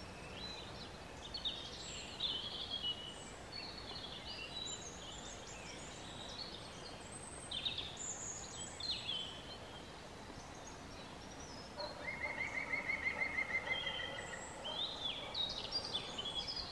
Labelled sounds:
European Green Woodpecker (Picus viridis)
- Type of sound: call